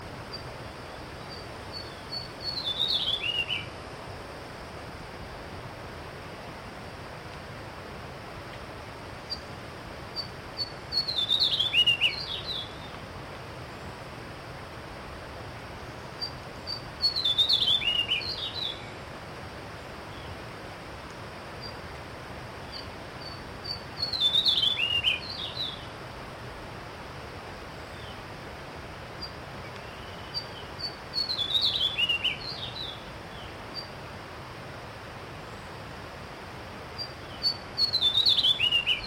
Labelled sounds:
Javan Tesia (Tesia superciliaris)
- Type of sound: song
- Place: Java; Cibodas, Indonesia
- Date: 1998-04-11
- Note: Previously published on AVoCet as AV5670. Certainty: 100%. ID determined by: not specifically indicated; recordist normally sees birds recorded and indicates if any question; distinctive in area. GPS: Estimate from GoogleEarth